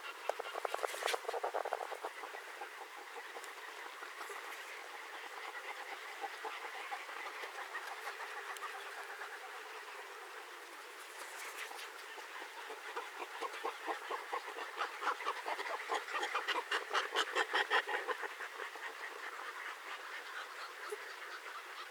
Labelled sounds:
Antarctic Petrel (Thalassoica antarctica)